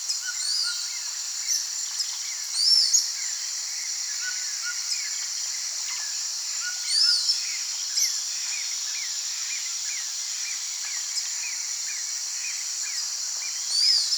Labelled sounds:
Double-toothed Kite (Harpagus bidentatus)
- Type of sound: song